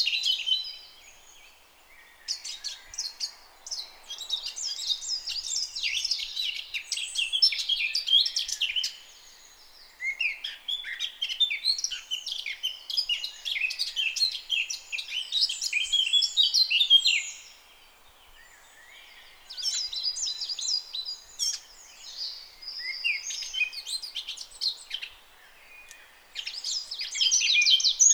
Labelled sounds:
Eurasian Blackcap (Sylvia atricapilla)
- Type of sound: song